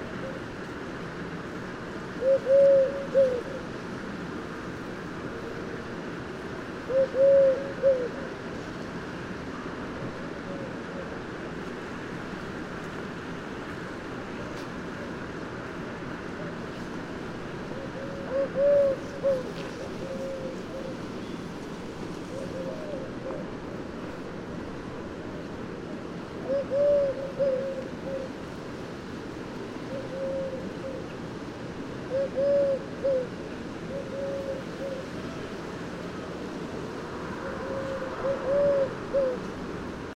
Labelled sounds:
Eurasian Collared Dove (Streptopelia decaocto)
- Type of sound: song